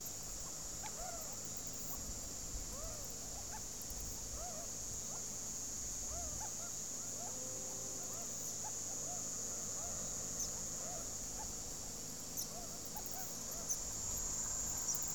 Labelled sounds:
South American Painted-snipe (Nycticryphes semicollaris)
- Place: La Capital Department, Santa Fe, Argentina
- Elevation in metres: 20
- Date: 2020-10-16 19:30
- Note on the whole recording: At least 2 individuals located at a distance of a few meters in a lagoon with "Falso Junco" (Schoenoplectus californicus) began to vocalize abruptly